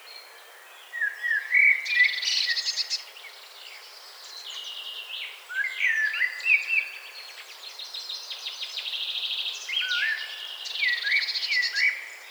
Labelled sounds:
Common Blackbird (Turdus merula)
- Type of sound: song